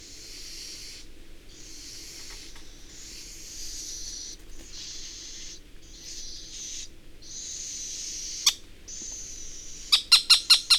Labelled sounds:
Little Owl (Athene noctua)
- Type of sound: alarm call, call
- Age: juvenile
- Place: Ryedale District (near Helperthorpe), North Yorkshire, England, United Kingdom
- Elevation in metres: 70
- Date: 2017-07-02 22:25
- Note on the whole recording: Little owl calls ... two fledglings and adult ... not filtered ... parabolic ... background noise ... recorded close to nest site